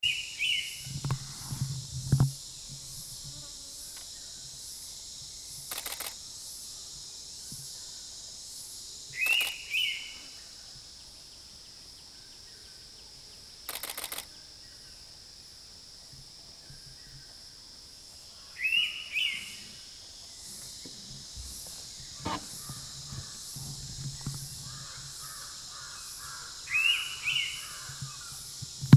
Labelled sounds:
Indian Pitta (Pitta brachyura)
- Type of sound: song
- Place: Kanha National Park, Balaghat, Madhya Pradesh, India
- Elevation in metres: 650
- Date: 2017-06-01 10:30
- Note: The individual was seen foraging on the ground, and then later gave calls while perched on a tree branch. The sound of a camera shutter can also be heard as my colleague sharing the safari with me clicked a few photos of the bird